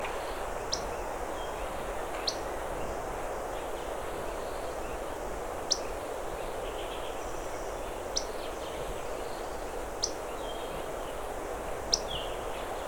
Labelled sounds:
Buff-breasted Flycatcher (Empidonax fulvifrons)
- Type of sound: call
- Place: San Antonio de las Alanzas, Coahuila, Mexico
- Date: 2000-05-31 08:00
- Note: ID certainty 100%. (Archiv. tape 101 side B track 29 seq. A)